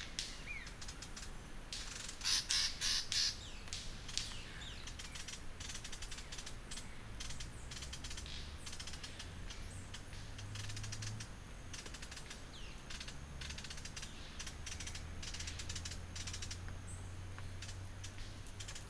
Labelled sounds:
Bay Wren (Cantorchilus nigricapillus)
- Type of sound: call